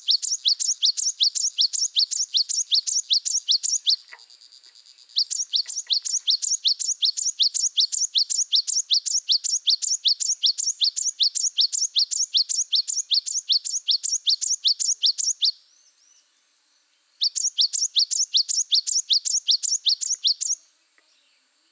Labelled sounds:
Japanese Tit (Parus minor)
- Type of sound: song